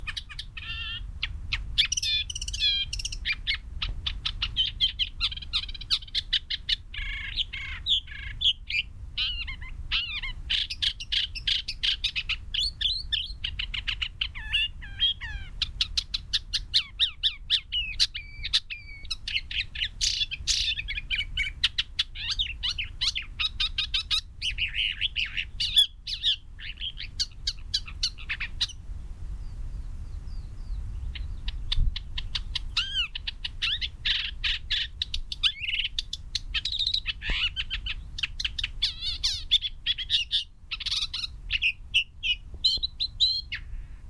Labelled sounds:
Thick-billed Warbler (Arundinax aedon)
- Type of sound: song
- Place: Preobrazheniye, Lazovskiy rayon, Primorskiy kray, Russian Federation
- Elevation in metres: 0
- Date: 2002-06-11 08:00